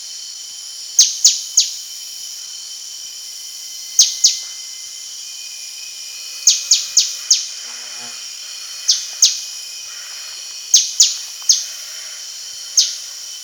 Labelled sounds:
Purple-naped Sunbird (Kurochkinegramma hypogrammicum)
- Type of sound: call
- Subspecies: nuchale
- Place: Peninsular Malaysia (near Simpang Pertang), Negeri Sembilan, Malaysia
- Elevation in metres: 90
- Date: 1986-02-04 18:15